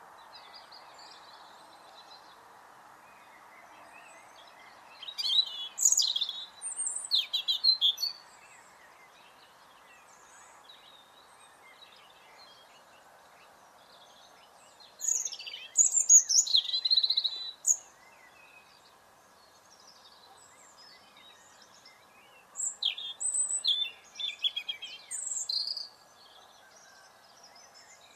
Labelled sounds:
European Robin (Erithacus rubecula)